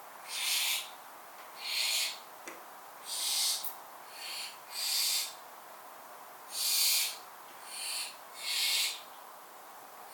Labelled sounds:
Western Barn Owl (Tyto alba)